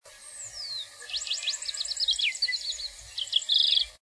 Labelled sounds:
Shiny Cowbird (Molothrus bonariensis)
- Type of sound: song
- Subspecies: bonariensis
- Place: Cachi, Salta, Argentina
- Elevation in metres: 2400
- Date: 2005-10-24 19:00